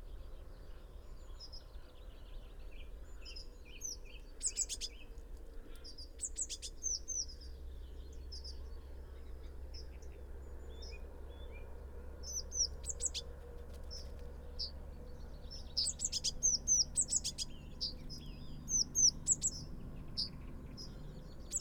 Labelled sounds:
Eurasian Blue Tit (Cyanistes caeruleus)
- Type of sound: song